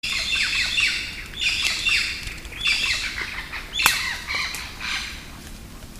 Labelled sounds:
Orange-winged Amazon (Amazona amazonica)
- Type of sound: group
- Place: RPPN Gargaú, Santa Rita-PB, Paraíba, Brazil
- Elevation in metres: 30
- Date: 2022-08-17 08:00